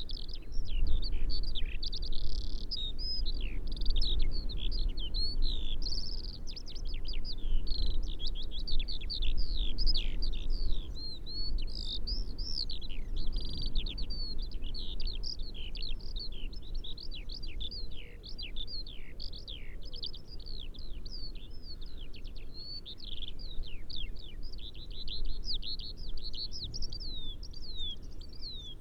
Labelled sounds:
Eurasian Skylark (Alauda arvensis)
- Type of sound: song